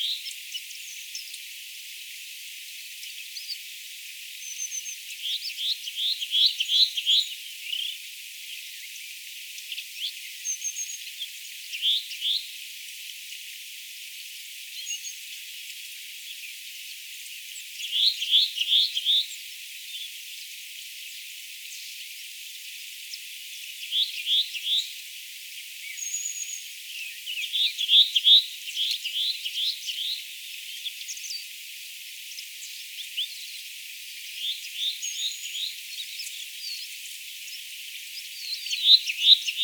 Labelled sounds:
Sombre Tit (Poecile lugubris)
- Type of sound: song